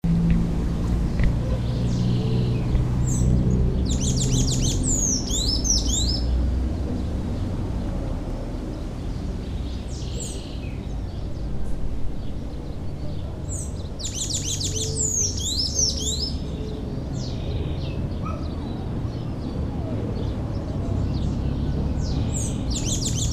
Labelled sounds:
Sayaca Tanager (Thraupis sayaca)
- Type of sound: song
- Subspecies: obscura
- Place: Salta: Capital, Salta: Ciudad del Milagro, Argentina
- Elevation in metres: 1230
- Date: 2015-11-20 06:30
- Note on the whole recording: From top of garden tree (Handroanthus impetiginosus). Same bird as XC291309